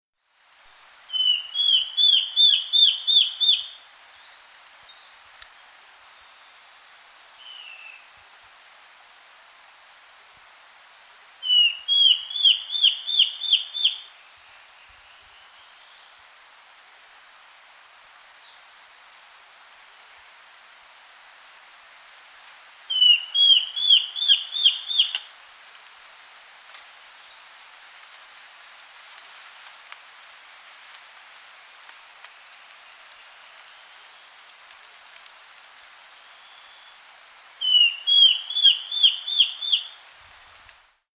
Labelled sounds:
Slate-colored Antbird (Myrmelastes schistaceus)